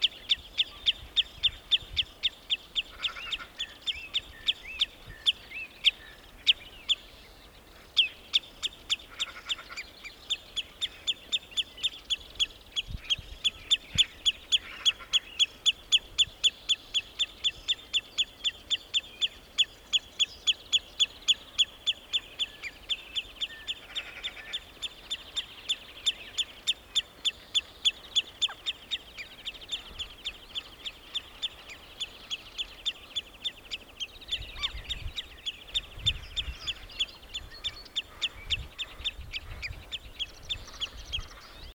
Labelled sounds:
Common Redshank (Tringa totanus)
- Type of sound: alarm call